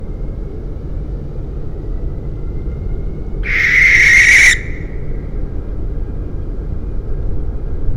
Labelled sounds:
Western Barn Owl (Tyto alba)
- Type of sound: call
- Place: Bremerhaven, Bremen, Germany
- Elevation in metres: 10
- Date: 2023-03-15 01:20